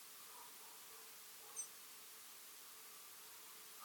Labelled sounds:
European Robin (Erithacus rubecula)
- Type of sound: nocturnal flight call
- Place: Ireland, Bunmahon, County Waterford
- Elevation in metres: 10
- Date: 2020-06-18 01:30